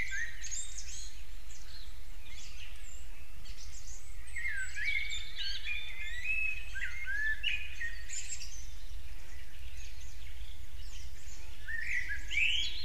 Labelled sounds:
Common Blackbird (Turdus merula)
- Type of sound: song